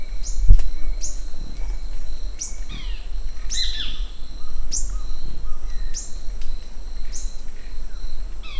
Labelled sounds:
Dusky-chested Flycatcher (Myiozetetes luteiventris)
- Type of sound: song
- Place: Los Indios, Pando, BO, Bolivia
- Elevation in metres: 150
- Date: 2005-10-10 08:50
- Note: track T135. Habitat: Tall riverine forest. Weather: Clear, humid. Perch height: 1m. Distance to observer: 6m. Id-ed by: sight. Sex of main vocalizer: ?. Number vocalizing: 1